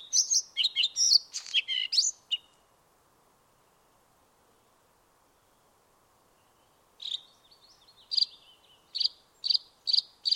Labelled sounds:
Bluethroat (Luscinia svecica)